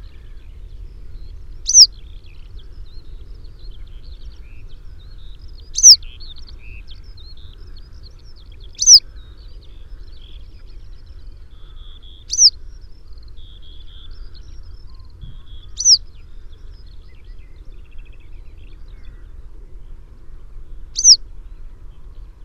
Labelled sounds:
Western Yellow Wagtail (Motacilla flava)
- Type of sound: call